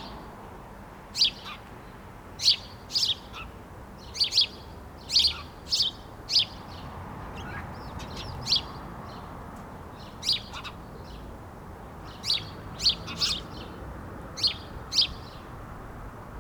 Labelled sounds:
House Sparrow (Passer domesticus)